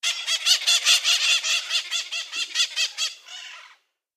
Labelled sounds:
White-eyed Parakeet (Psittacara leucophthalmus)
- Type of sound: flight call
- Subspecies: leucophthalmus
- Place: Carmo road, Rio de Janeiro, Brazil
- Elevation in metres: 320
- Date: 2015-09-30 13:30